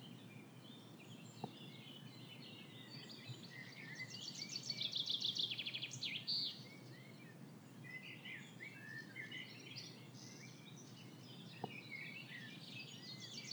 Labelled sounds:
Eurasian Blackcap (Sylvia atricapilla)